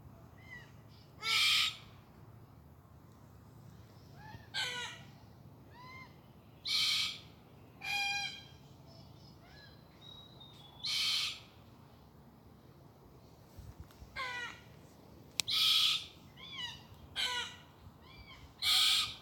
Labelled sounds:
Red-tailed Black Cockatoo (Calyptorhynchus banksii)